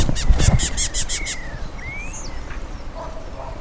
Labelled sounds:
Grey Seedeater (Sporophila intermedia)
- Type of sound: call
- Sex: male
- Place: Boa Vista, Boa Vista, Roraima, Brazil
- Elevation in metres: 70
- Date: 2017-01-27 17:00